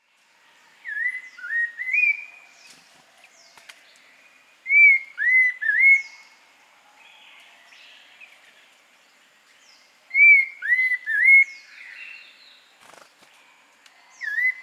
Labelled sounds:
Abbott's Babbler (Malacocincla abbotti)
- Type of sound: song
- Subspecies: olivacea
- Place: near Pha Kluay Mai Campground, Khao Yai National Park, Nakhon Ratchasima, Thailand
- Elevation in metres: 700
- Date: 2016-04-26 08:30